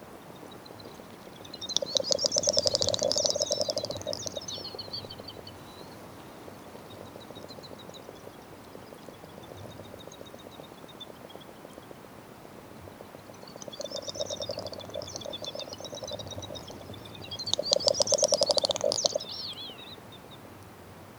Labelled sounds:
Great Snipe (Gallinago media)
- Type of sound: song